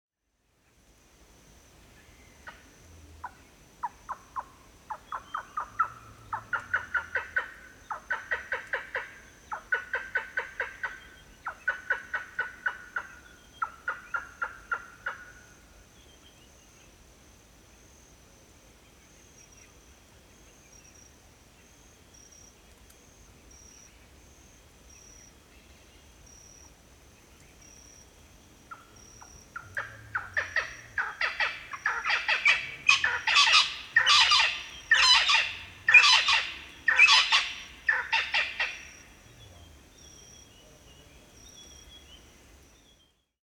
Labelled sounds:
Natal Spurfowl (Pternistis natalensis)
- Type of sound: call, song
- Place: Makhado Local Municipality (near Louis Trichardt), Vhembe District Municipality, Limpopo, South Africa
- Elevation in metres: 1100
- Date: 2023-09-01 18:00